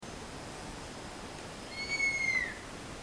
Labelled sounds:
Scaled Fruiteater (Ampelioides tschudii)
- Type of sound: song
- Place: Reserva Natural río Ñambí, Vereda el Barro, Altaquer, Barbacoas, Nariño., Colombia
- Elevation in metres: 1400
- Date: 2017-08-01 09:30